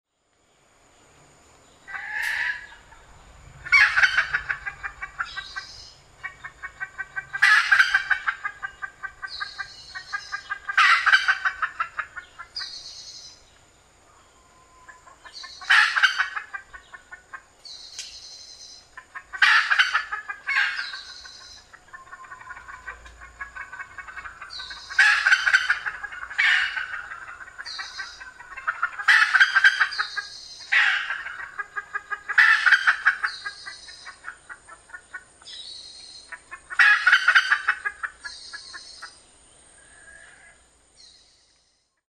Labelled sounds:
Red Junglefowl (Gallus gallus)
- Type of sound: call
- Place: Khao Sok National Park, Thailand
- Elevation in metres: 85
- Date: 2012-06-28 08:41